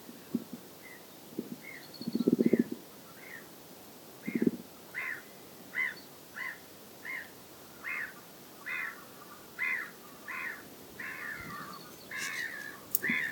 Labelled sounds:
Water Rail (Rallus aquaticus)
- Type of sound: call